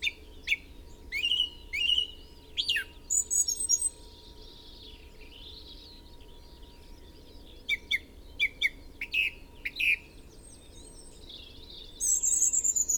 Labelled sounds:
Song Thrush (Turdus philomelos)
- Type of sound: song